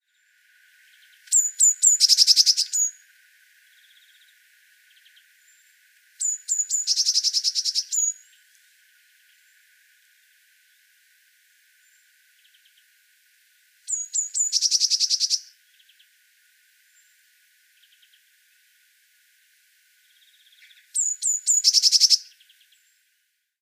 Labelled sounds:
Eurasian Blue Tit (Cyanistes caeruleus)
- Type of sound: call
- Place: Heide-Ruesdorf, Dithmarschen, Schleswig-Holstein, Germany
- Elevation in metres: 7
- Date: 2013-03-12 10:02
- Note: In my garden